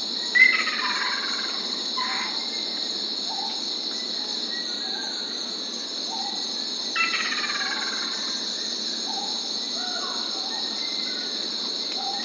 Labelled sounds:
Ruddy Kingfisher (Halcyon coromanda)
- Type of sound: song